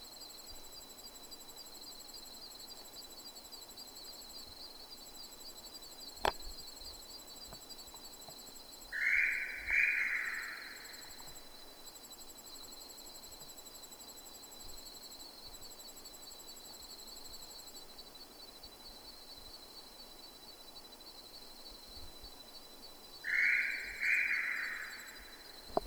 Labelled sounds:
Tataupa Tinamou (Crypturellus tataupa)